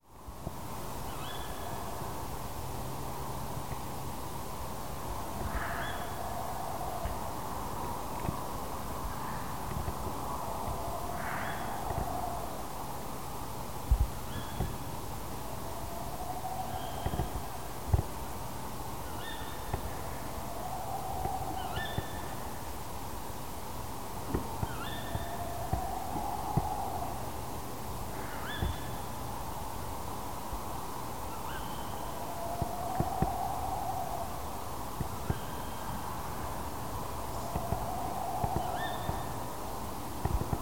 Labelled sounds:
Tawny Owl (Strix aluco)
- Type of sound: xylophone
- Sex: female, male
- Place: Kristinehamn Municipality, Värmlands län, Sweden
- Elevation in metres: 70
- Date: 2019-06-08 01:30